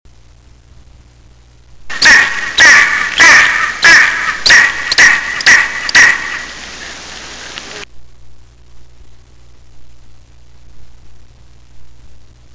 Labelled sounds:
Spanish Imperial Eagle (Aquila adalberti)
- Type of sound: imitation
- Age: adult
- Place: Montes de Toledo (near Los Yébenes), Toledo, Castilla-La Mancha, Spain
- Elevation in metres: 800
- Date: 2020-09-03 12:00